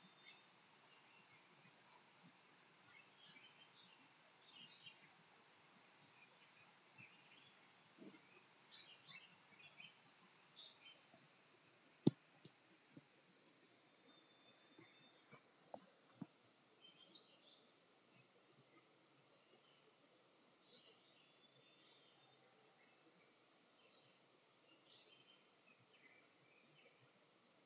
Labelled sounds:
Red-whiskered Bulbul (Pycnonotus jocosus)